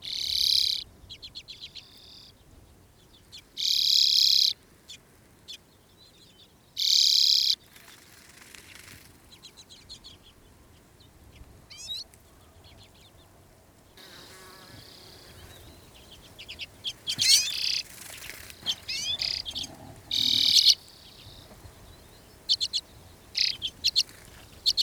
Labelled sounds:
Arctic Redpoll (Acanthis hornemanni)